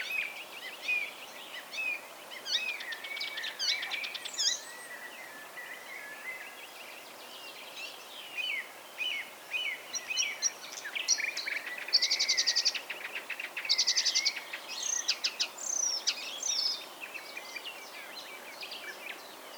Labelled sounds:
Icterine Warbler (Hippolais icterina)
- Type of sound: song